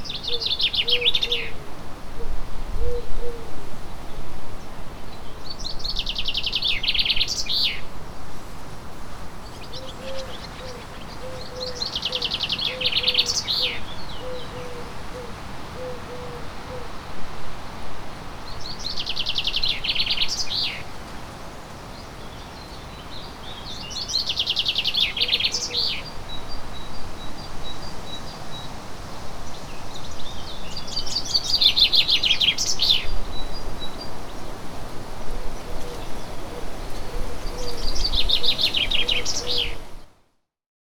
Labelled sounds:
Common Chaffinch (Fringilla coelebs)